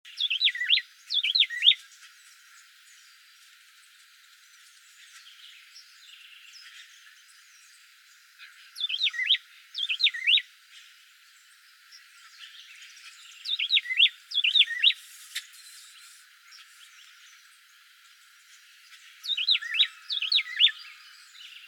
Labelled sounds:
Rufous-breasted Wren (Pheugopedius rutilus)
- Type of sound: song
- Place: San Antonio, Monagas, Venezuela
- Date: 2006-12-29 10:00